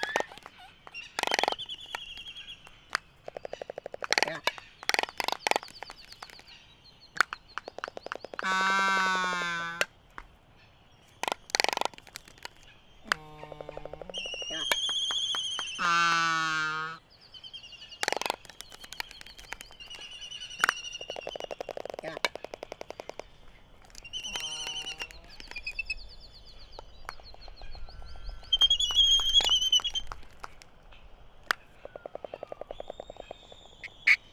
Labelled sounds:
Laysan Albatross (Phoebastria immutabilis)